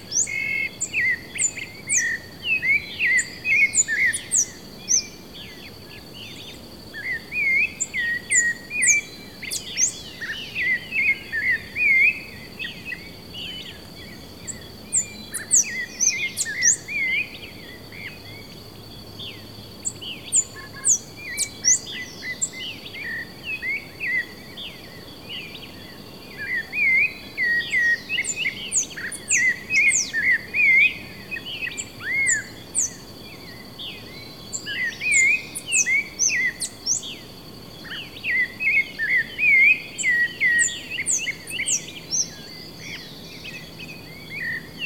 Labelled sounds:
Rufous-bellied Thrush (Turdus rufiventris)
- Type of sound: song